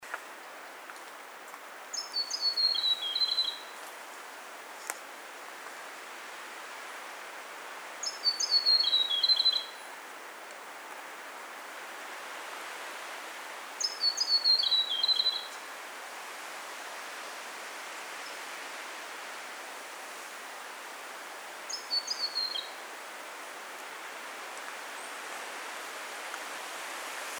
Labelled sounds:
Tomtit (Petroica macrocephala)
- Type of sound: song
- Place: Gunn Lake Nature Trail, Fiordland National Park, Southland District, Southland, New Zealand
- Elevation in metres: 480
- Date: 2014-11-25 10:00
- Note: Response to playback from a bird about 12m up in Nothofagus forest